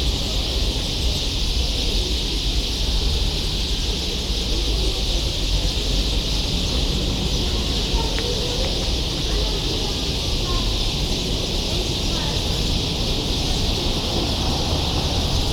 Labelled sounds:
House Sparrow (Passer domesticus)
- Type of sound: song